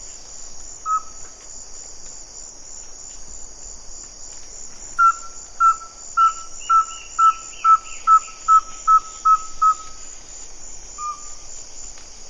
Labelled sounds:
Rusty-belted Tapaculo (Liosceles thoracicus)